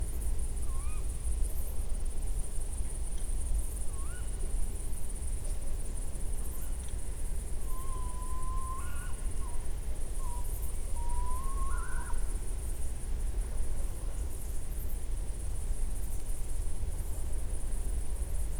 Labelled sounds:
Tawny Owl (Strix aluco)
- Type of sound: alarm call, song
- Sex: female, uncertain
- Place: Torö, Nynäshamn, Stockholms län, Sweden
- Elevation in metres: 30
- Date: 2021-09-14 19:51
- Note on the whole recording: Don't they like me? Well, maybe they didn't, but this helter skelter was initiated by a fox calling, so it might have been the main cause of the upset sounds. One flew above me multiple times, and then sat down looking straight at me, so perhaps after all it was me they didn't like... The loudest and most upset parts start 02:54